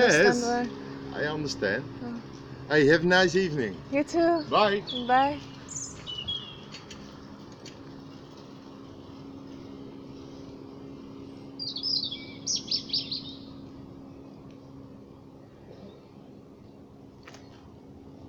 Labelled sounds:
European Robin (Erithacus rubecula)